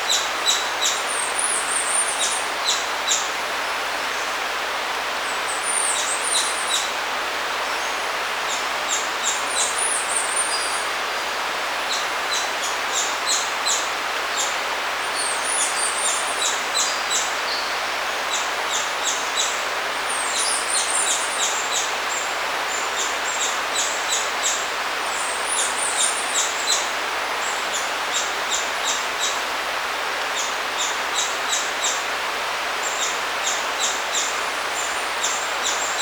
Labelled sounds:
Streak-capped Treehunter (Thripadectes virgaticeps)
- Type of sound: call